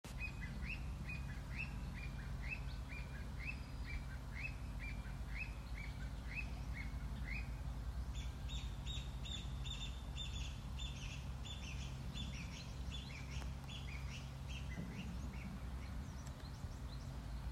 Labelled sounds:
Chinese Bamboo Partridge (Bambusicola thoracicus)
- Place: Shangrao Shi, Jiangxi Sheng, China
- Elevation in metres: 70
- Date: 2021-04-18 09:00